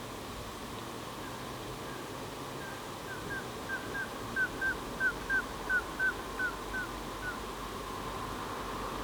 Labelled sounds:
Common Scoter (Melanitta nigra)
- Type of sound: call, flight call, nocturnal flight call
- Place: Great Britain (near Scopwick), Lincolnshire, England, United Kingdom
- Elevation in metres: 20
- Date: 2022-09-11 20:42